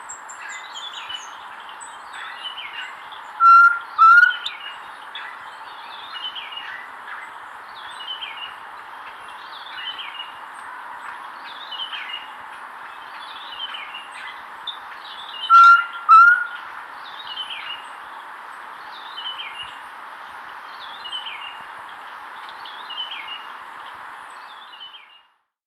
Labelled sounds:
White-throated Antpitta (Grallaria albigula)
- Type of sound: song